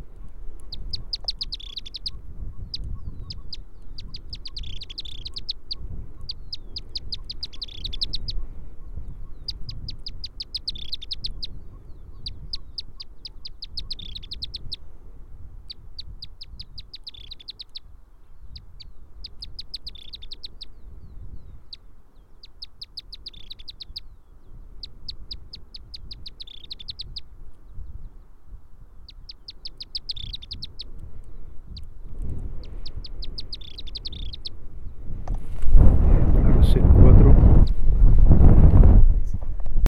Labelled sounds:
Buff-winged Cinclodes (Cinclodes fuscus)
- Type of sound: song